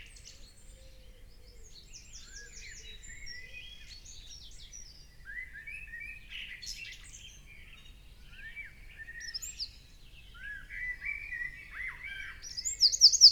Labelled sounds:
Eurasian Wren (Troglodytes troglodytes)
- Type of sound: song